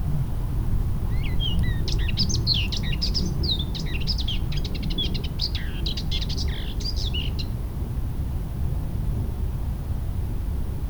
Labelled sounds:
Eastern Subalpine Warbler (Curruca cantillans)
- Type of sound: song